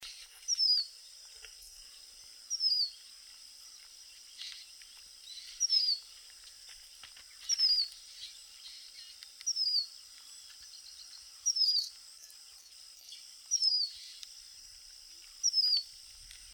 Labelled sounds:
Red Avadavat (Amandava amandava)
- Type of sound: song
- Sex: male
- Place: Shrigao, Bicholim, North Goa, Goa, India
- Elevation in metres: 0
- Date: 2015-11-29 08:00
- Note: A male in full breeding plumage